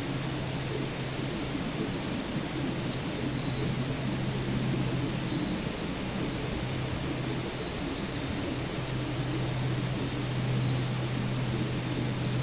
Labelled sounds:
Tablas Fantail (Rhipidura sauli)
- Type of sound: masl call